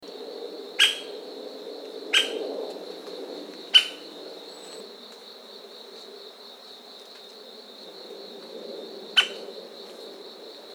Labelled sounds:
White-backed Woodpecker (Dendrocopos leucotos)
- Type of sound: call
- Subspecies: owstoni
- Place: Yuwandake area, Amami Island, Japan
- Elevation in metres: 550
- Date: 2013-06-16 09:32
- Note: This taxon is very distinctive and sometimes split as Amami or Owston's Woodpecker